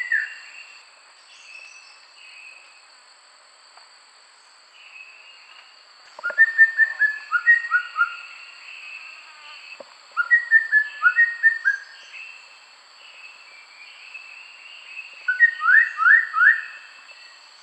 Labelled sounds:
Greater Racket-tailed Drongo (Dicrurus paradiseus)
- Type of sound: song